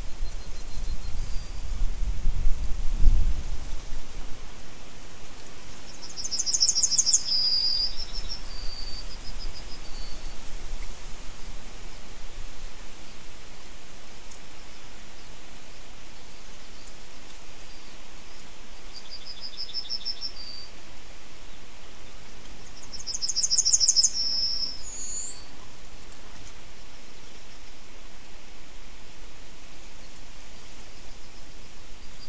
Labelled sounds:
Yellowhammer (Emberiza citrinella)
- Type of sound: song